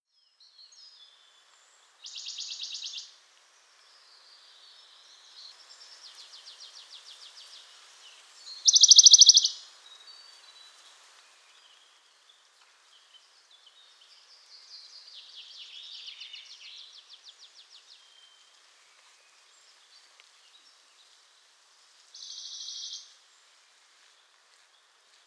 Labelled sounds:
Western Bonelli's Warbler (Phylloscopus bonelli)
- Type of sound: song
- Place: Uddel, Apeldoorn, Gelderland, Netherlands
- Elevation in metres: 40
- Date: 2021-05-17 16:30